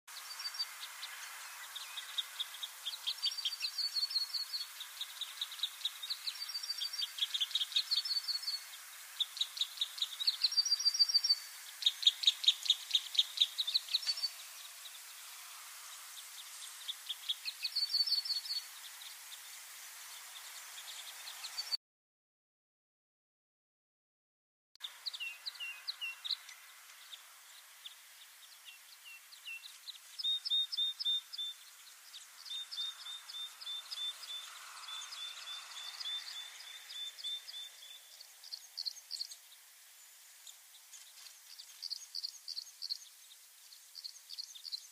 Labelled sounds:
Red Crossbill (Loxia curvirostra)
- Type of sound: call, flight call, song
- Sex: female, male
- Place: refugio de la serpiente, estepa, Sevilla, Andalucía, Spain
- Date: 2015-12-21
- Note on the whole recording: En esta serranía hay una gran población de piquituertos asociados a los pinos carrascos con los que se repobló el lugar. Aunque no utilizan el comedero sí usan el punto de agua, y además se posan cerca para relacionarse entre sí y vocalizar, pues esta especie empieza a criar en pleno invierno. Los diversos cortes de este audio corresponden a los momentos en que los pájaros se acercaban a la zona y vocalizban. Grabación obtenida mediante audiotrampeo, dejando la grabadora en un lugar donde hay un comedero artificial y un punto de agua. El lugar tiene un ecosistema muy particular pues es una serranía repoblada con pino carrasco, Pinus Alepensis, y con uno de los mayores sotobosques de España de palmito, chamaerops Humilis